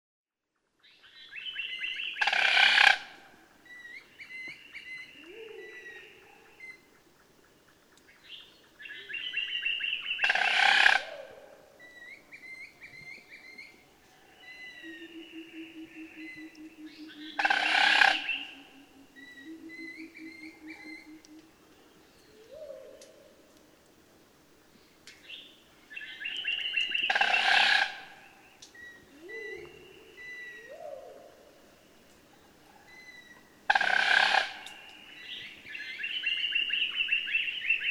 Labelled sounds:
African Broadbill (Smithornis capensis)
- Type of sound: wingnoise
- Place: Nyachisala Forest, Kakoma, Mwinilunga, Northwestern Province, Zambia
- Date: 2019-09-19 05:40
- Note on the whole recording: Wingnoise and whistles